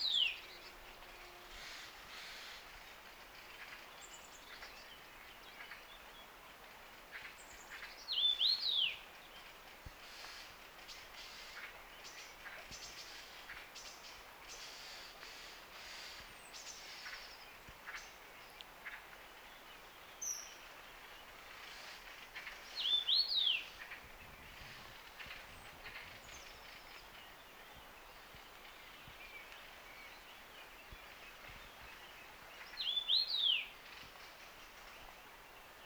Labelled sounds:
Common Rosefinch (Carpodacus erythrinus)
- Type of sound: song